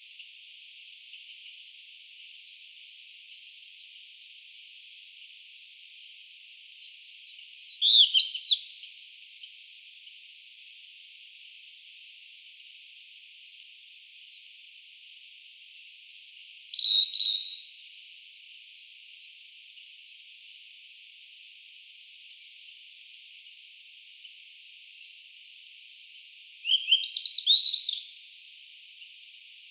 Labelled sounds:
Blue-and-white Flycatcher (Cyanoptila cyanomelana)
- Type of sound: song